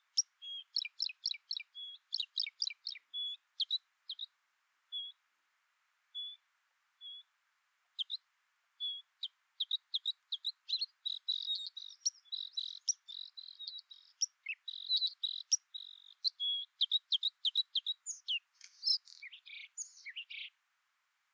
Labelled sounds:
Bluethroat (Luscinia svecica)
- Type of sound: song
- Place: Sag DOT Station, North Slope, Alaska, United States
- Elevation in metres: 460
- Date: 2020-06-02 08:30